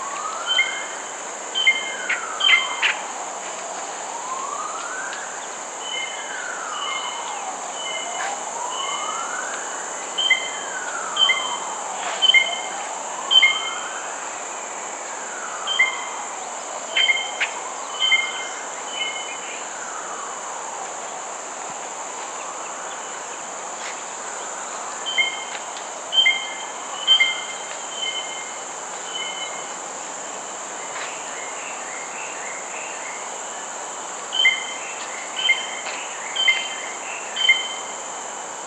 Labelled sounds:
Greater Racket-tailed Drongo (Dicrurus paradiseus)
- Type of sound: call
- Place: Dairy Farm Nature Park, Singapore
- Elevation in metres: 60
- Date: 2020-12-14 09:00